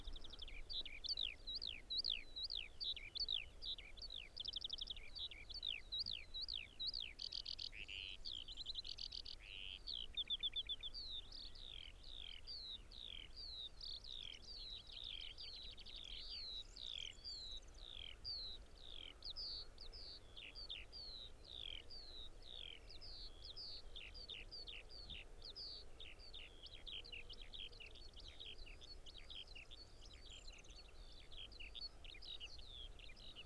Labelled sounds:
Eurasian Skylark (Alauda arvensis)
- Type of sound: song
- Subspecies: arvensis
- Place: Ryedale District, (near West Lutton), North Yorkshire, England, United Kingdom
- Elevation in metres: 120
- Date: 2021-06-06 06:46